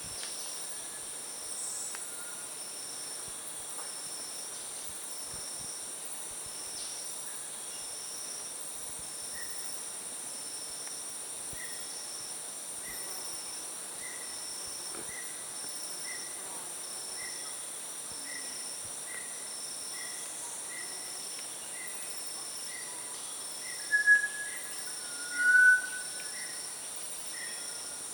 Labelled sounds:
Bornean Black Magpie (Platysmurus aterrimus)